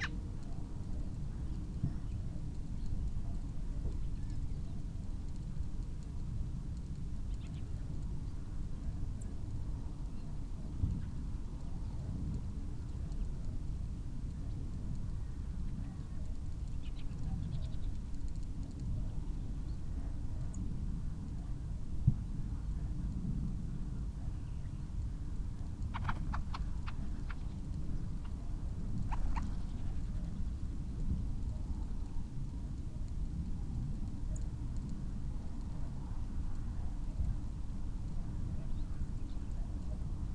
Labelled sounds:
Fieldfare (Turdus pilaris)